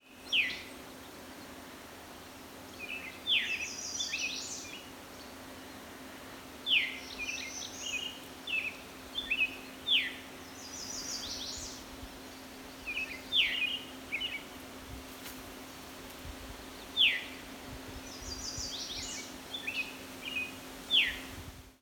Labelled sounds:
Veery (Catharus fuscescens)
- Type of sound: call
- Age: adult
- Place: Mt Pisgah Campground, Haywood Cty, North Carolina, United States
- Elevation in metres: 1500
- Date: 2020-06-23 8:53
- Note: natural vocalization, 'phew'